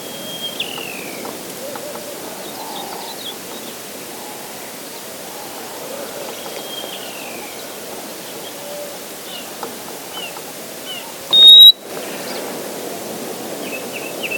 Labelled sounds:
African Rock Pipit (Anthus crenatus)
- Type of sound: song